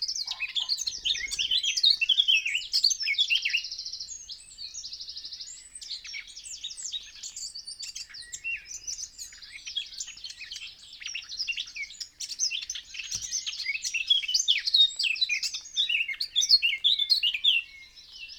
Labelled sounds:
Eurasian Blackcap (Sylvia atricapilla)
- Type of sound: song